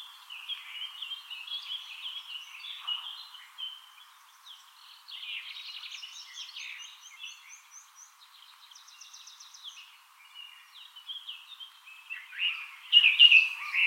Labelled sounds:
Eurasian Blackcap (Sylvia atricapilla)
- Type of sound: song